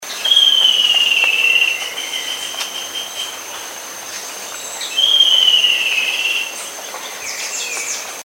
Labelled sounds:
Trilling Gnatwren (Ramphocaenus melanurus)
- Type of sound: song
- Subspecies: rufiventris
- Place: Rio Palenque, Patricia Pilar, Pichincha, Ecuador
- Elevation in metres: 250
- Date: 2001-08-14 07:00